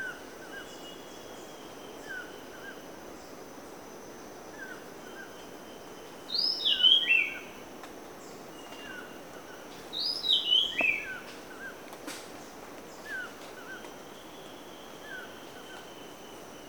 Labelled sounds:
White-breasted Wood Wren (Henicorhina leucosticta)